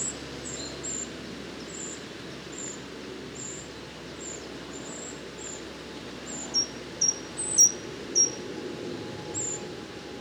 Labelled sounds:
Short-toed Treecreeper (Certhia brachydactyla)